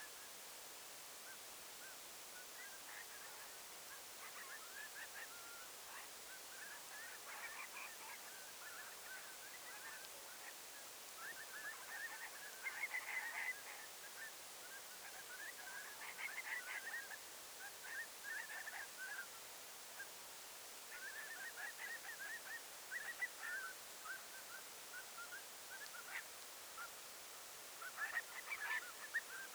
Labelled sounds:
Eurasian Curlew (Numenius arquata)
- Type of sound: nocturnal flight call